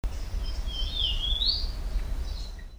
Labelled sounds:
Golden-crowned Warbler (Basileuterus culicivorus)
- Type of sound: song
- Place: University of Georgia, Costa Rica
- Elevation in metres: 1100
- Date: 2017-09-07 12:30